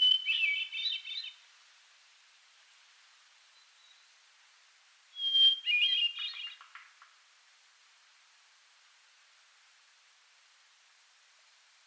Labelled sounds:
Hermit Thrush (Catharus guttatus)
- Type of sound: song